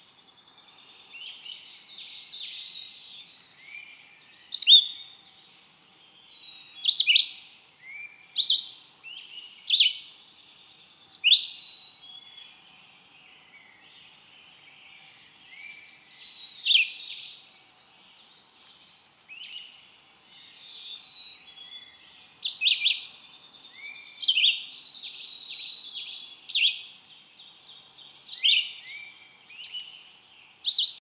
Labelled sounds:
Red-eyed Vireo (Vireo olivaceus)
- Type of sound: song